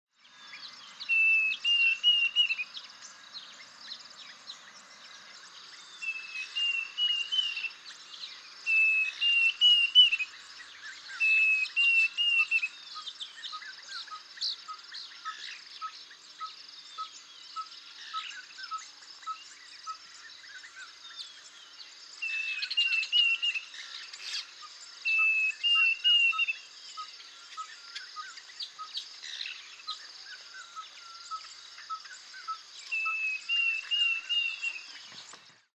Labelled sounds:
Diederik Cuckoo (Chrysococcyx caprius)
- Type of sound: song
- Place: farms west of Chisamba, Central province, Zambia
- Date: 2017-12-04 06:15